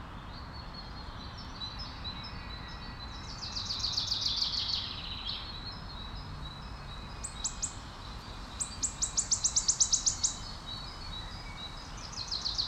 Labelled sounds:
Wood Warbler (Phylloscopus sibilatrix)